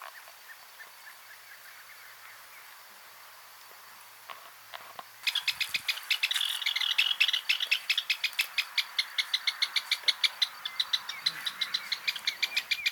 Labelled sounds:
Great Xenops (Megaxenops parnaguae)
- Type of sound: call, song
- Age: adult
- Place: Chapada do Araripe. National Forest above Crato, Brazil
- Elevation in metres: 900
- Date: 2022-03-18 06:45
- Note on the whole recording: Single individual calling on Chapada do Araripe plain